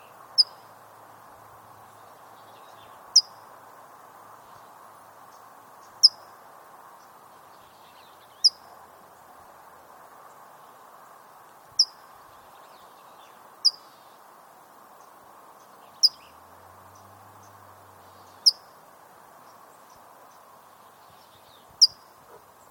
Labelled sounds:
California Towhee (Melozone crissalis)
- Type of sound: call
- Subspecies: crissalis
- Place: Big Morongo Canyon Preserve, Morongo Valley, San Bernardino County, CA, United States
- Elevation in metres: 750
- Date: 2019-08-22 08:15